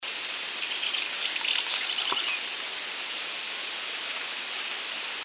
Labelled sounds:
Black-throated Flowerpiercer (Diglossa brunneiventris)
- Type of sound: song
- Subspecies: vuilleumieri
- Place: RNA El Colibrí del Sol, Páramo de Frontino, Antioquia, Colombia
- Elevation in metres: 3460
- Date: 2007-02-15 10:05
- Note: A good candidate for a split